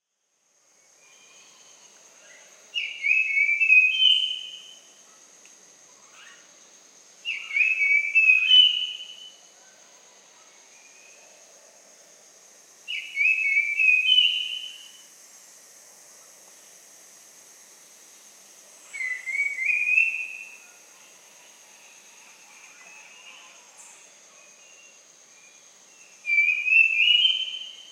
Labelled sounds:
Sulawesi Babbler (Pellorneum celebense)
- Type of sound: song
- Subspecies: celebense
- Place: Sulawesi: Tangkoko lowlands, Indonesia
- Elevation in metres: 30
- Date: 2018-05-03 05:00